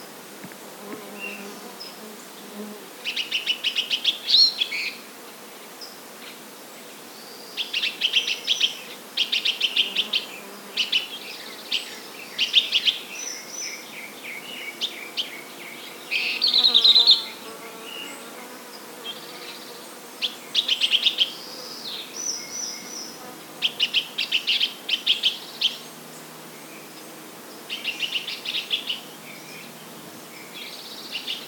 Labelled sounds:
Bewick's Wren (Thryomanes bewickii)